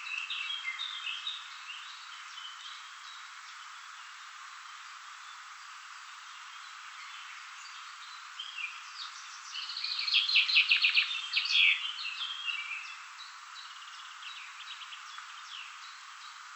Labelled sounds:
Common Chaffinch (Fringilla coelebs)
- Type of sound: song